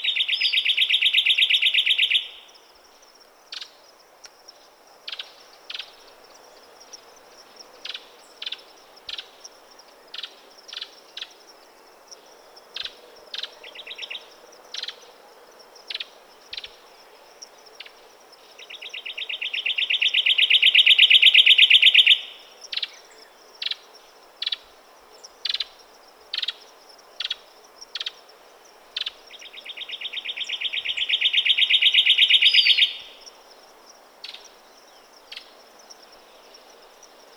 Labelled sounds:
Evergreen Forest Warbler (Bradypterus lopezi)
- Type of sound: song